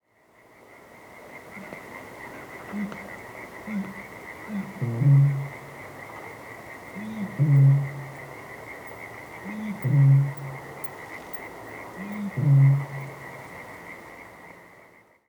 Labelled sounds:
Eurasian Bittern (Botaurus stellaris)
- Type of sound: song
- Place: Gmina Wyry (near Wyry), Powiat mikołowski, Śląskie, Poland
- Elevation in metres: 260
- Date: 2021-04-21 20:29
- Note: The same bird as XC641356. Small pond at the edge of a forest, ME 66, Tascam DR-100 MK III. Amplified + 3 dB